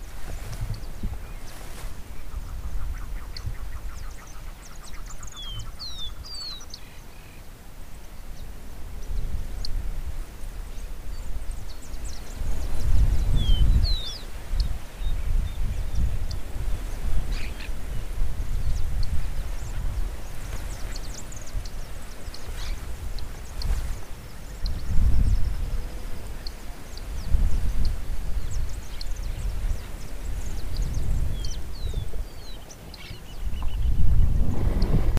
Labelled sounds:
Tawny-bellied Seedeater (Sporophila hypoxantha)
- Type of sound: song